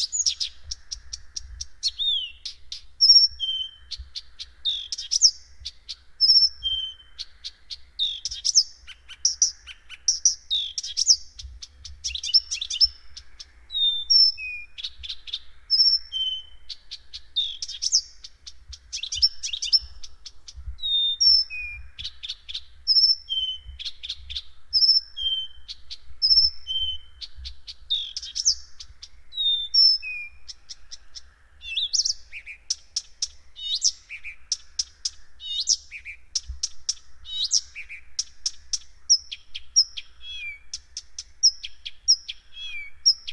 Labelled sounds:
Blyth's Reed Warbler (Acrocephalus dumetorum)